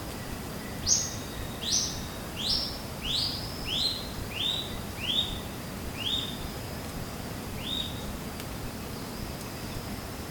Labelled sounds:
Olivaceous Woodcreeper (Sittasomus griseicapillus)
- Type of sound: song
- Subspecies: sylviellus
- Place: Parque Provincial Cruce Caballero, Misiones, Argentina
- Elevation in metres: 650
- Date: 2019-03-24 07:30